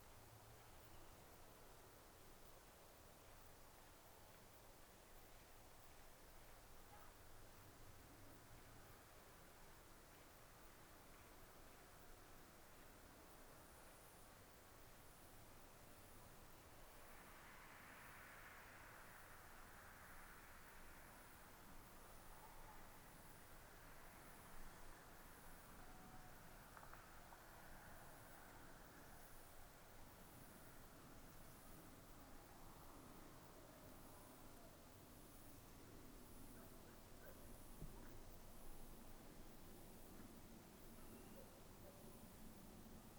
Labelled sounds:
Rough Saddle Bush-cricket (Uromenus rugosicollis)
- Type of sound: calling song
- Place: Banyoles, Spain
- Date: 2009-07-26 22:39